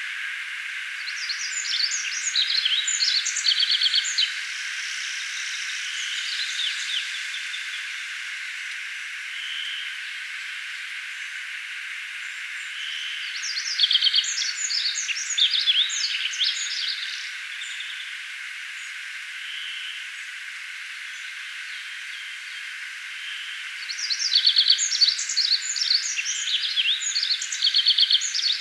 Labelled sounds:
Olive-backed Pipit (Anthus hodgsoni)
- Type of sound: song